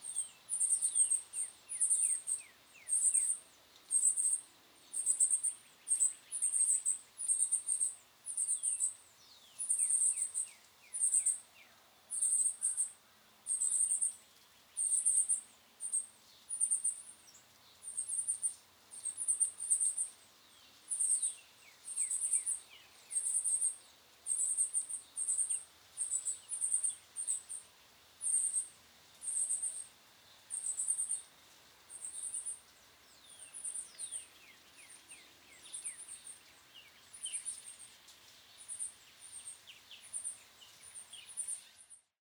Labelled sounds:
Northern Cardinal (Cardinalis cardinalis)